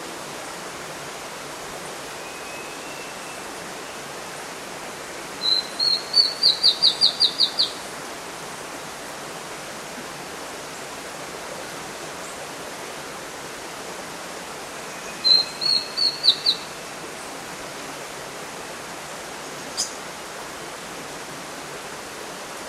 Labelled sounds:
Dull-mantled Antbird (Sipia laemosticta)
- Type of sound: song